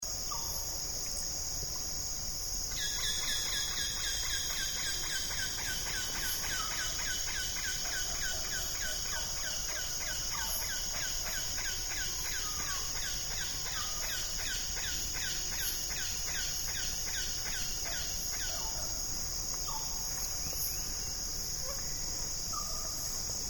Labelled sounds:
Red-cheeked Parrot (Geoffroyus geoffroyi)
- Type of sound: flight call
- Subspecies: cyanicollis
- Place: Foli, Halmahera, Indonesia
- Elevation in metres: 150
- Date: 2011-08-22 06:00